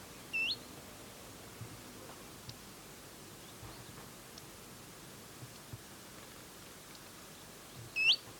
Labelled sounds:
Willow Warbler (Phylloscopus trochilus)
- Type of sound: call
- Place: Province de Boulemane, Fès-Meknès, Morocco
- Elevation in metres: 950
- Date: 2020-03-28 10:05